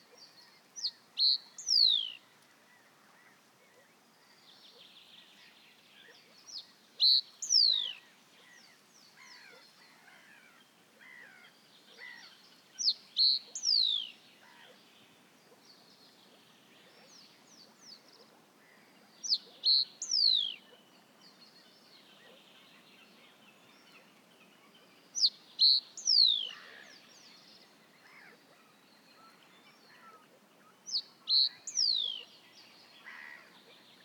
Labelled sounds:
Common Reed Bunting (Emberiza schoeniclus)
- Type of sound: song
- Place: Fullerö naturreservat, Västerås, Sweden
- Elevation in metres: 20
- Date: 2015-04-11 08:20
- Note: Song from a bird hidden in the reed